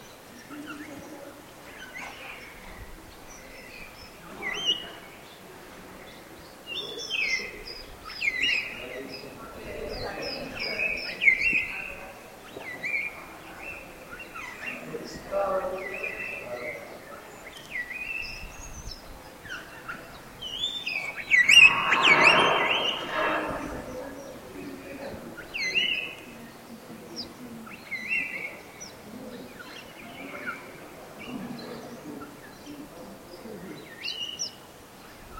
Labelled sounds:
Tristram's Starling (Onychognathus tristramii)
- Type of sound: call